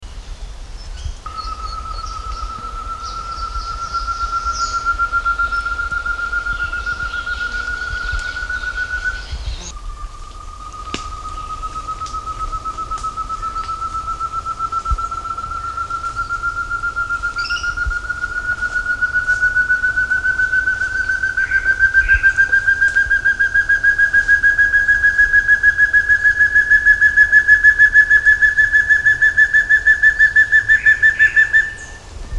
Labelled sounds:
Cryptic Antthrush (Chamaeza meruloides)
- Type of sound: song
- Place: Sendero Tres Picos, Parque Nacional do Itatiaia, Itatiaia, Rio de Janeiro, Brazil
- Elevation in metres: 850
- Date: 2001-10-19 09:00